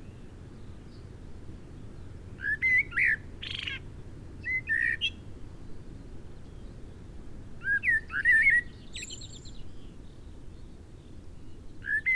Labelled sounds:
Common Blackbird (Turdus merula)
- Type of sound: song